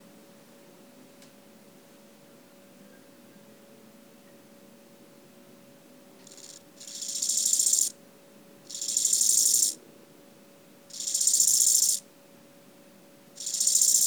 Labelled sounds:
Eisentraut's Bow-winged Grasshopper (Chorthippus eisentrauti)
- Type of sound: calling song
- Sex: male
- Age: adult
- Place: Lombardia, Brescia, Passo di Croce Domini, Italy
- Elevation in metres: 1800
- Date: 1992-08-18
- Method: studio recording